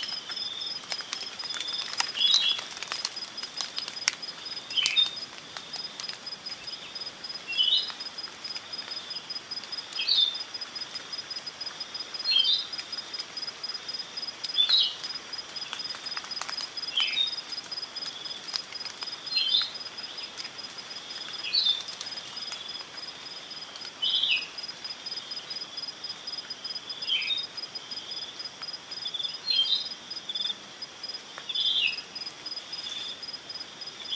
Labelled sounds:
Andean Solitaire (Myadestes ralloides)
- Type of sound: song